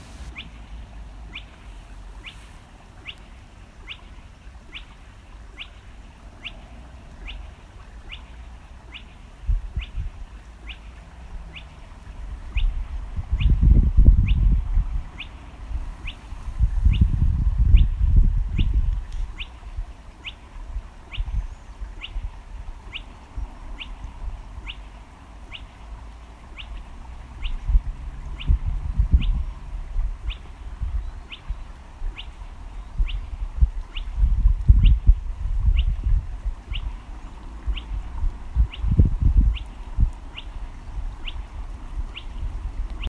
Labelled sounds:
Spotted Crake (Porzana porzana)
- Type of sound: song
- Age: adult
- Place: Lynghaug skole (near Bergen), Bergen, Vestland, Norway
- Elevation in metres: 40
- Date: 2018-06-11 00:00
- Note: Bird singing in plants close to the lake. Hiding well. Very close to a school